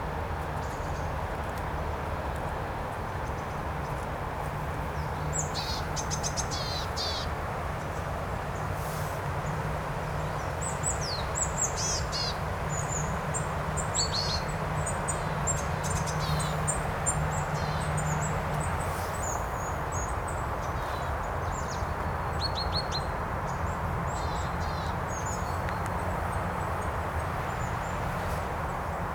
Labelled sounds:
Willow Tit (Poecile montanus)
- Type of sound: call